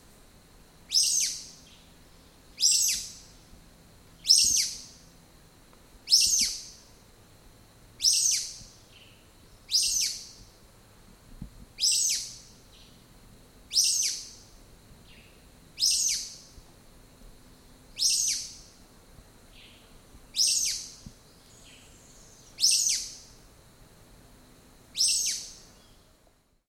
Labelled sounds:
Sulphur-bellied Flycatcher (Myiodynastes luteiventris)
- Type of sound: call